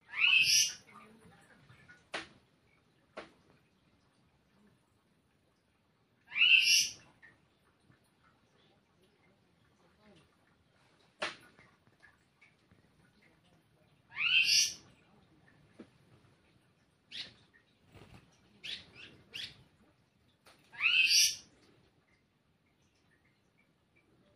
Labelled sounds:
Red-rumped Swallow (Cecropis daurica)
- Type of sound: call
- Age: adult
- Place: Seronera, Serengeti, Mara Region, Tanzania
- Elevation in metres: 1500
- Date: 2022-12-06 13:33